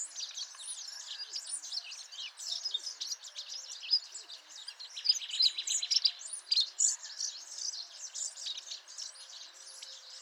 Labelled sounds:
Canyon Towhee (Melozone fusca)
- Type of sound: song